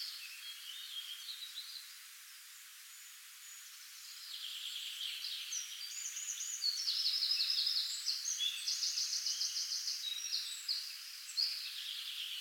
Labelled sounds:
Eurasian Wren (Troglodytes troglodytes)
- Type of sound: song